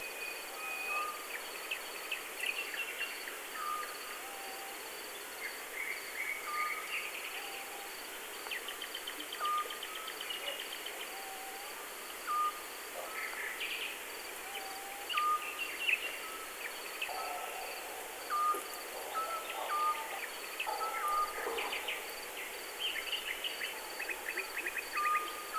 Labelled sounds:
Eurasian Scops Owl (Otus scops)
- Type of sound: duet, song
- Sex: female, male
- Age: adult
- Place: Hotel El Horcajo (near Montecorto), Málaga, Andalusia, Spain
- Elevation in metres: 440
- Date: 2023-04-19 04:00
- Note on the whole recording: Same recording set as XC844937 all night starting at 8 in the evening and running all night. Droprig left in a corktree